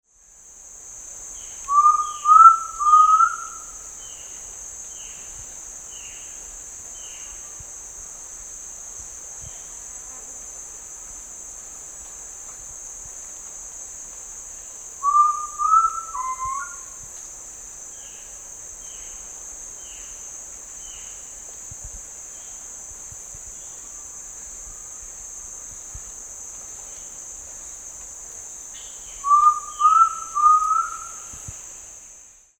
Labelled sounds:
Undulated Tinamou (Crypturellus undulatus)
- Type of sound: song
- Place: Amazon Manu Lodge, Madre de Dios, Peru
- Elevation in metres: 260
- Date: 2011-09-28 17:07
- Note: After human imitation. Was singing the odd song (second bout) and other variations also before imitation